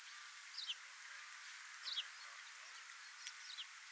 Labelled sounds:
Eurasian Tree Sparrow (Passer montanus)
- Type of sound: flight call, song
- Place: Wijk bij Duurstede, Wijk bij Duurstede, Utrecht, Netherlands
- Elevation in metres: 4
- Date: 2020-10-17 11:15
- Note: Flight call / song phrase given during autumn migration. Olympus LS12 with two Primo EM172 mics. Recording high pass filtered (2 kHz, 12 dB)